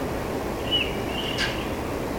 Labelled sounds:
Water Rail (Rallus aquaticus)
- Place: Arrondissement de Molsheim (near Marlenheim), Bas-Rhin, Grand Est, France
- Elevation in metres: 200
- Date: 2022-03-19 01:30